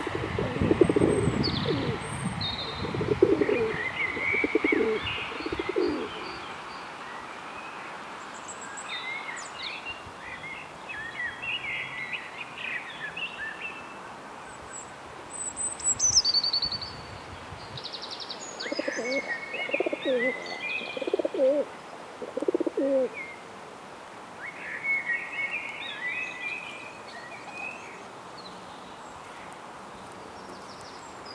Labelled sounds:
Rock Dove (Columba livia)
- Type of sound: call